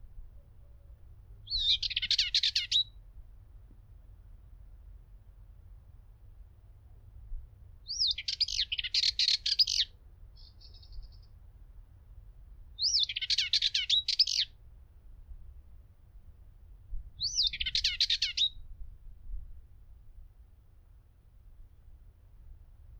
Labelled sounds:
Sardinian Warbler (Curruca melanocephala)
- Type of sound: song